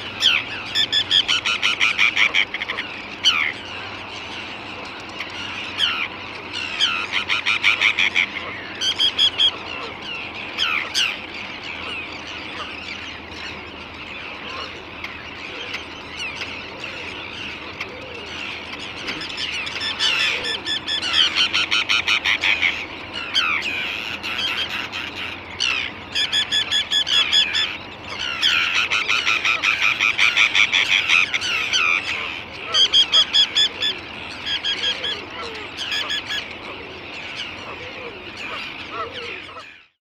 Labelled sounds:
Forster's Tern (Sterna forsteri)
- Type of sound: call